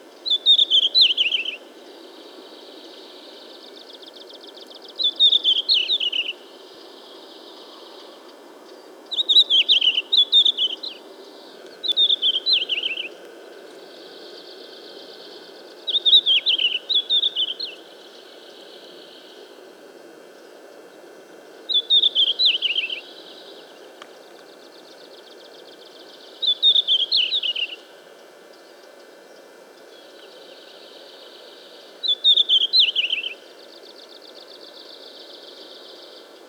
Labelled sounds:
Red-flanked Bluetail (Tarsiger cyanurus)
- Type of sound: song